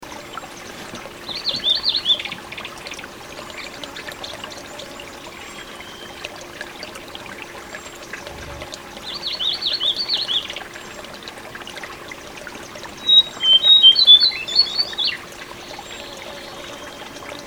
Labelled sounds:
Lesser Shortwing (Brachypteryx leucophris)
- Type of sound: subsong
- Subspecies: nipalensis
- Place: Eaglenest Wildlife Sanctuary, Arunachal Pradesh, India
- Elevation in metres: 2150
- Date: 2012-04-21 12:10
- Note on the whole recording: Same bird as XC100851. Bird seen very poorly, calling in response to playback from within vegetation. The subsong on XC100851 is repeated in a 'subdued' version before the more normal song is heard